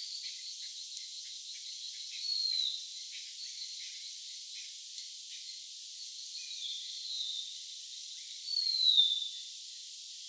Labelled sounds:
Spot-throat (Modulatrix stictigula)
- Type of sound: call